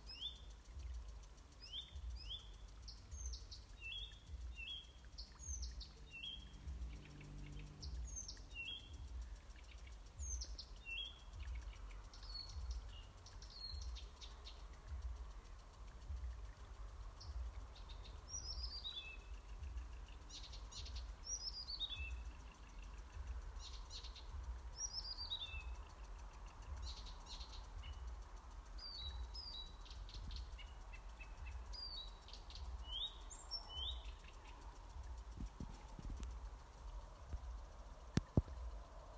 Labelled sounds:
Blyth's Reed Warbler (Acrocephalus dumetorum)
- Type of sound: song